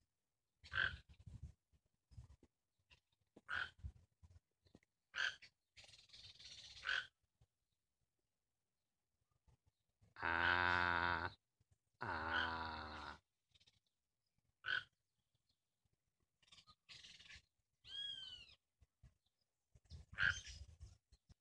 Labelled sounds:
Fasciated Tiger Heron (Tigrisoma fasciatum)
- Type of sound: alarm call